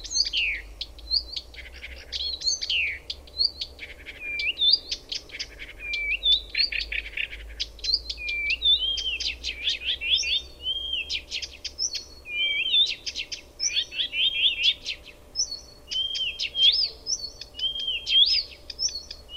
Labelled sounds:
Blyth's Reed Warbler (Acrocephalus dumetorum)